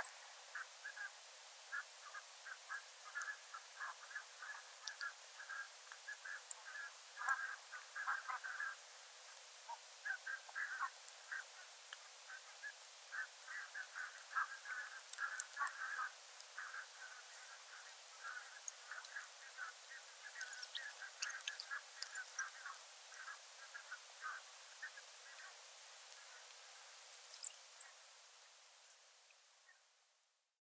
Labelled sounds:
Barnacle Goose (Branta leucopsis)
- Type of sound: flight call